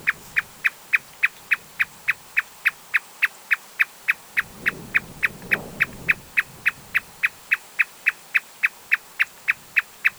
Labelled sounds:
Marsh Tapaculo (Scytalopus iraiensis)
- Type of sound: canto